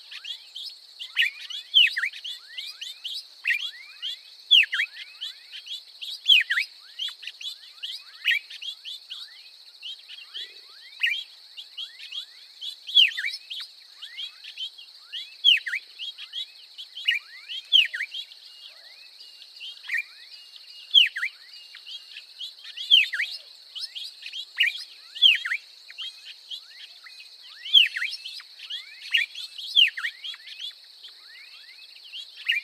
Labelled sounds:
Yellow-tinted Honeyeater (Ptilotula flavescens)
- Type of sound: dawn song